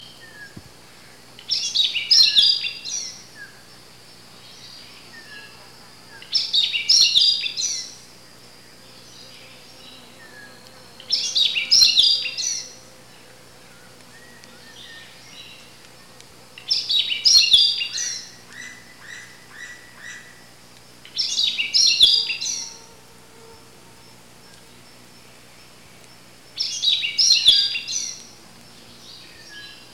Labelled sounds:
Black-headed Nightingale-Thrush (Catharus mexicanus)
- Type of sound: song
- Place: Rancho El Cielo, Tamaulipas, Mexico
- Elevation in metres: 1000
- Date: 2000-06-04 11:00
- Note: ID certainty 100%. (Archiv. tape 103 side A track 27 seq. A)